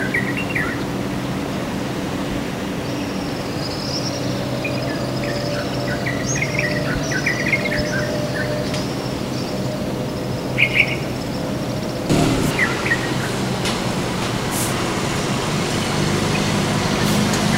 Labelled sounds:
Yellow-vented Bulbul (Pycnonotus goiavier)
- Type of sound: song